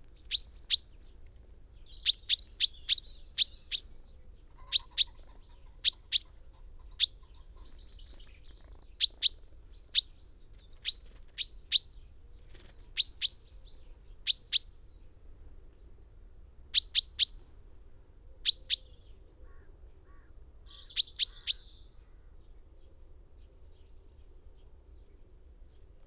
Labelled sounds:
Common Chaffinch (Fringilla coelebs)
- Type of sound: call